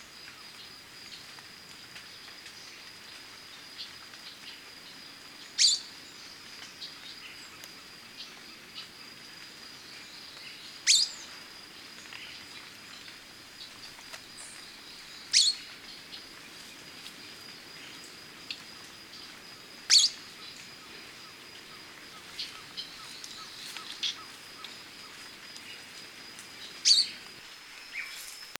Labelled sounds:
Restinga Tyrannulet (Phylloscartes kronei)
- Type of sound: call